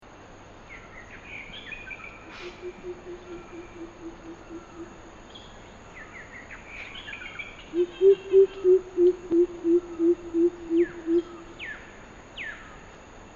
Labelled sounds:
Greater Coucal (Centropus sinensis)
- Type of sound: song
- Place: Cat Tien National Park, Cochinchina, Vietnam